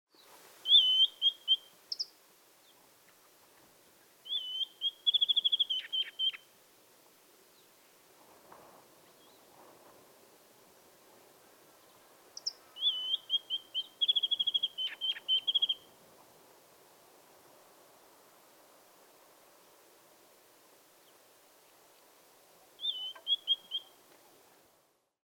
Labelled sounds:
Chestnut-vented Warbler (Curruca subcoerulea)